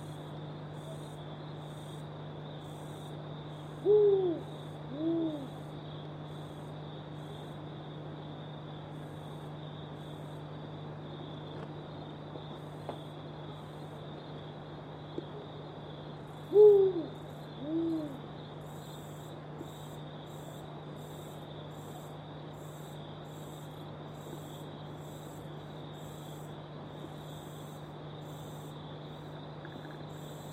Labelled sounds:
Spotted Eagle-Owl (Bubo africanus)
- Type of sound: call